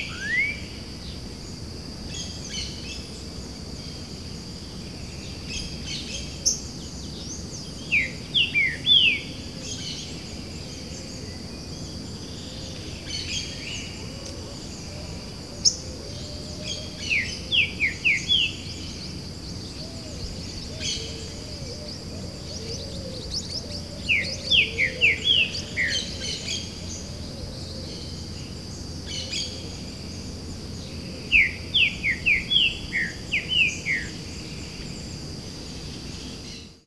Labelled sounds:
Green-winged Saltator (Saltator similis)
- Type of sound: song